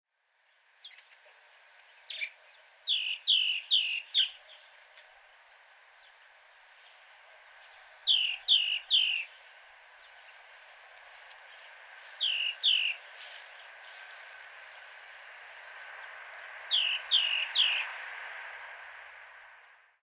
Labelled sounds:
Great Tit (Parus major)
- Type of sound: call
- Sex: male
- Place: Mława (near Mlawa), Mława County, Masovian Voivodeship, Poland
- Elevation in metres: 140
- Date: 2014-03-13 15:00
- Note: Same birds XC169869 & XC169871 & XC169873. Street noise. Habitat: garden in the suburbs